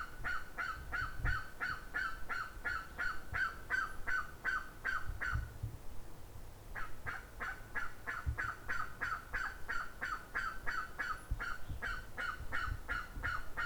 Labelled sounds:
Andean Guan (Penelope montagnii)
- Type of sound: call